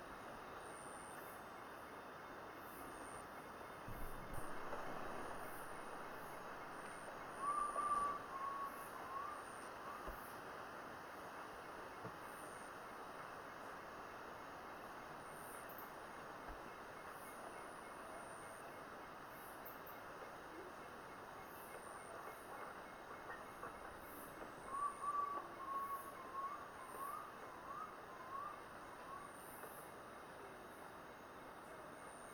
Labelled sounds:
Oriental Bay Owl (Phodilus badius)
- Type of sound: song